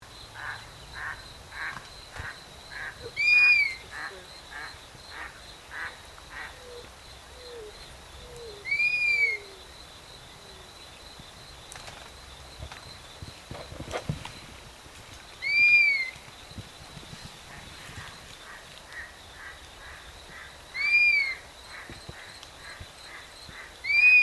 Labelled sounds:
Dusky-capped Flycatcher (Myiarchus tuberculifer)
- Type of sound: call
- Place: Warm Springs Natural Area, Clark County, Nevada, United States
- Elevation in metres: 550
- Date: 2018-04-15 08:30
- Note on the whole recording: Apparent 2nd state record. Heard first about 100m away then chased it down to within about 20m at which point we used playback from the Sibley app to draw the bird in closer. Bird responded immediately and flew in to within about 4-5m where it perched in plain sight and continued to call and give us great looks. Habitat was a dense stand of mixed ash and willow in between the Muddy River and Apcar Creek